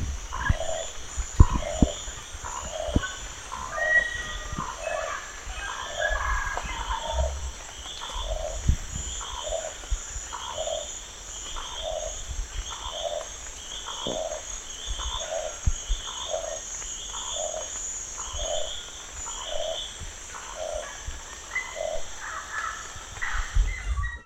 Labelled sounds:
Tawny-tufted Toucanet (Selenidera nattereri)
- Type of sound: song